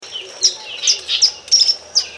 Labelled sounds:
Malachite Kingfisher (Corythornis cristatus)
- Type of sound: call
- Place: Zvimba, Mashonaland West Province, Zimbabwe
- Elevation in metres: 1200
- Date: 2018-06-02 10:00